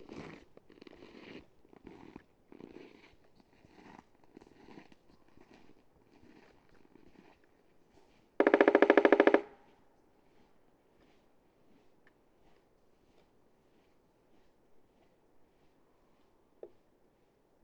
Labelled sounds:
Eurasian Three-toed Woodpecker (Picoides tridactylus)
- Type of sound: drumming